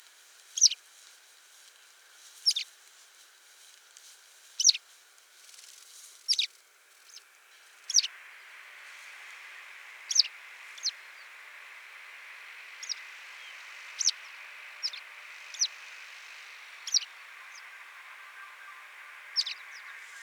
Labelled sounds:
Citrine Wagtail (Motacilla citreola)
- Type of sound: call, hoarse calls
- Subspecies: citreola
- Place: Slyudyansky District, Irkutskaya oblast', Russian Federation
- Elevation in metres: 460
- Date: 2019-06-19 06:00